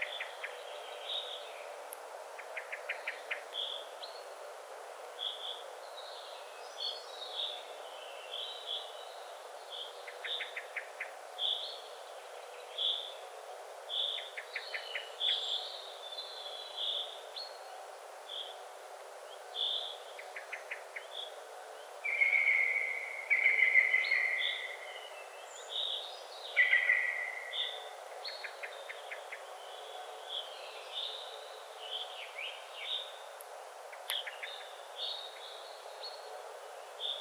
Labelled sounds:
Common Chaffinch (Fringilla coelebs)